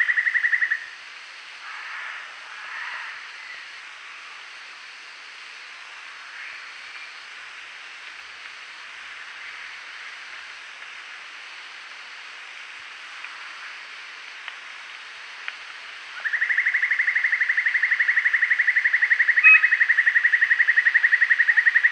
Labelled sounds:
White-necked Puffbird (Notharchus hyperrhynchus)
- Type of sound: song